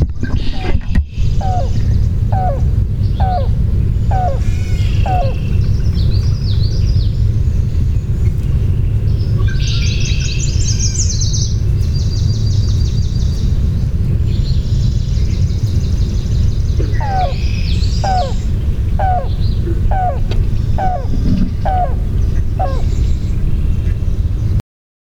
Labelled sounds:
Yellow-billed Cuckoo (Coccyzus americanus)